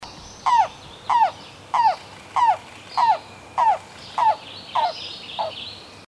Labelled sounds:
Yellow-billed Cuckoo (Coccyzus americanus)
- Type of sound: song
- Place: Cross Mountain, Norris, Tenessee, United States
- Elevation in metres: 700
- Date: 2012-04-29
- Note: from a very cooperative bird that we spent about 45 minutes with taking pictures and from time to time it would sing or call